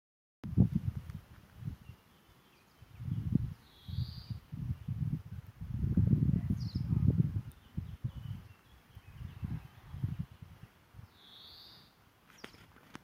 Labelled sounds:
European Greenfinch (Chloris chloris)
- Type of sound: call
- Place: Piobbico, Provincia di Pesaro e Urbino, Marche, Italy
- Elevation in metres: 360
- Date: 2023-06-24 11:00